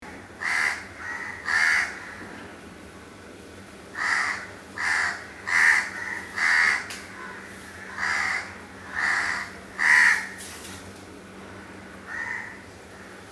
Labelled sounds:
House Crow (Corvus splendens)
- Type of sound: call
- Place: IIT Madras, Chennai, Tamil Nadu, India
- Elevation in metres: 10
- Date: 2014-01-30 10:00